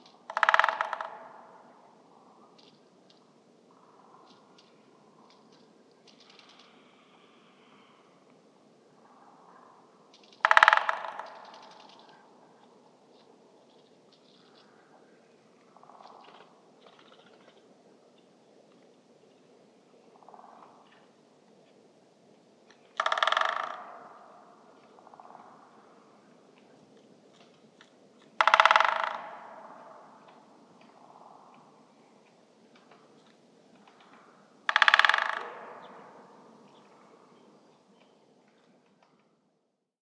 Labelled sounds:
Great Spotted Woodpecker (Dendrocopos major)
- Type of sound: drumming